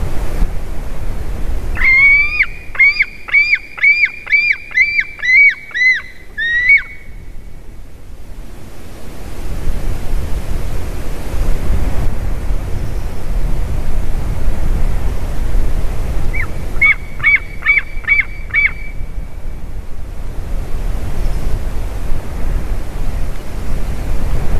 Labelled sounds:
White-tailed Eagle (Haliaeetus albicilla)